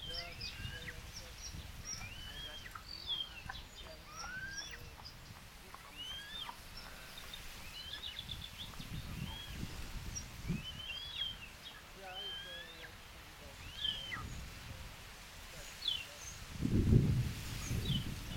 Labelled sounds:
Blyth's Reed Warbler (Acrocephalus dumetorum)